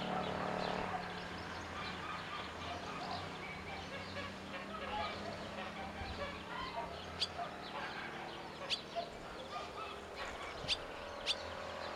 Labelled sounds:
Barn Swallow (Hirundo rustica)
- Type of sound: call